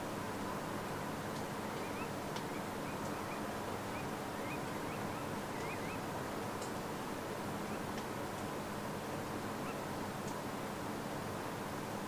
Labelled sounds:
Red Knot (Calidris canutus)
- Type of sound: nocturnal flight call
- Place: Montpellier, Hérault, Occitanie, France
- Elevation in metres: 40
- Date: 2021-05-16 02:36